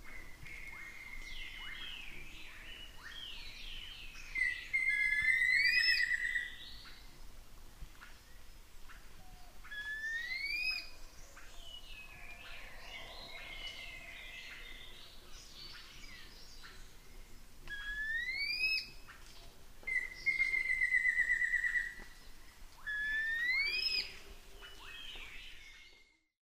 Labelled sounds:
Yucatan Flycatcher (Myiarchus yucatanensis)
- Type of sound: call